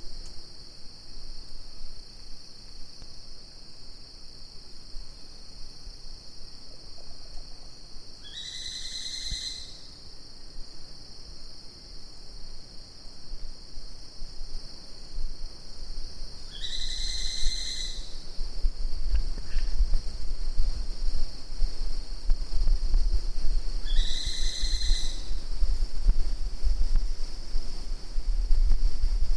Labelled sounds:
Spangled Drongo (Dicrurus bracteatus)
- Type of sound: call